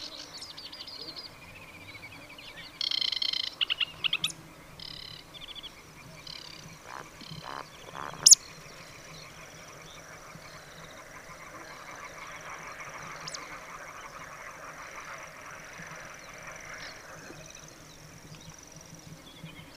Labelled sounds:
Aquatic Warbler (Acrocephalus paludicola)
- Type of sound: song